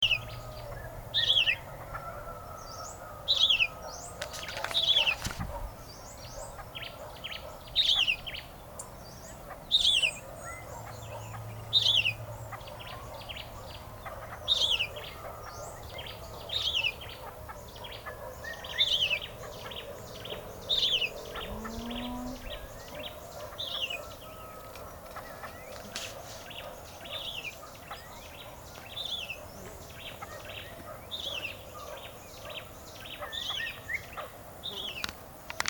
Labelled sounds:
Grey-crowned Yellowthroat (Geothlypis poliocephala)
- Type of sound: call
- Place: El Tizatillo, near Tegucigalpa, Honduras
- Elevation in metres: 1300
- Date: 2016-06-19 09:00